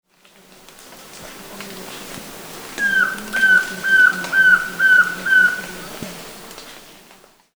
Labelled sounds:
Black-throated Trogon (Trogon rufus)
- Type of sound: canto
- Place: Mata dos Caetés, Vargem Alta-ES, Espírito Santo, Brazil
- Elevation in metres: 940
- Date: 2017-07-12 08:30
- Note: habitat:Mata Atlântica - altitude; recorder:Sony PCM-M10; microphone:Sennheiser ME-066; volume setting:7.; weather:Ensolarado